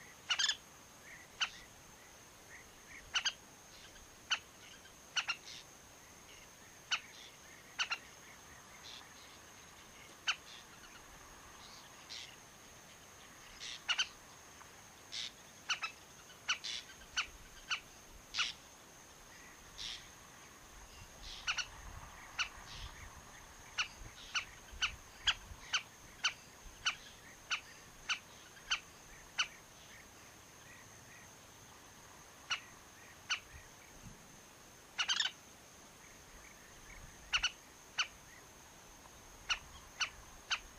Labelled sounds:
Collared Pratincole (Glareola pratincola)
- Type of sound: alarm call